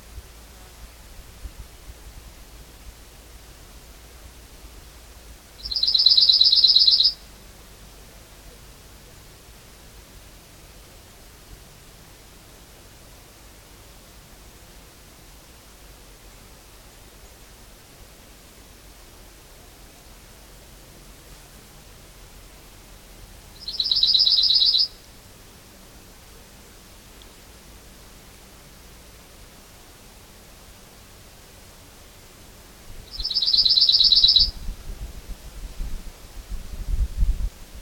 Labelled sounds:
Cirl Bunting (Emberiza cirlus)
- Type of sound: song